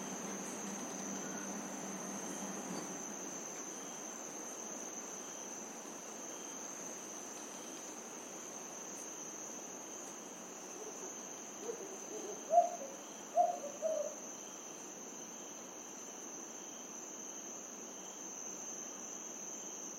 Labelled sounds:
African Wood Owl (Strix woodfordii)
- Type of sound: call